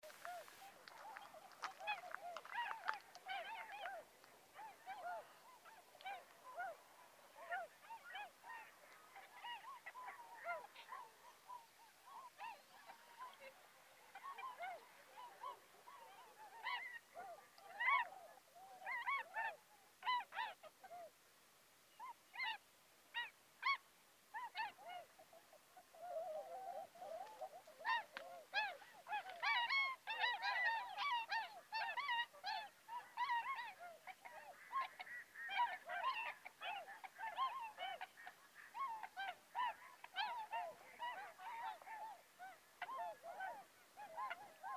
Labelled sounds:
Tundra Swan (Cygnus columbianus)
- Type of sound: call, flight call
- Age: adult
- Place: Dongtan Nature Reserve, Chongming Island, Shanghai, China
- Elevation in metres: 0
- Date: 2021-01-17 07:59